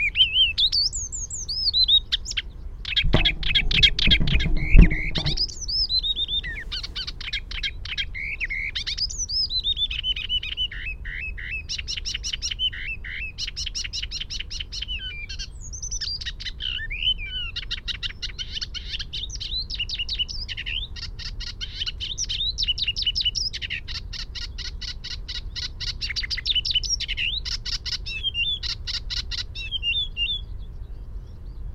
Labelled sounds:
Icterine Warbler (Hippolais icterina)
- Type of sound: song